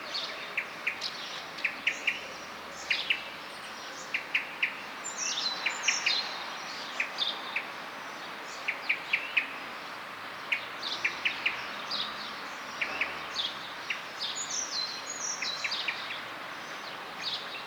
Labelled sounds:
Common Blackbird (Turdus merula)
- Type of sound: call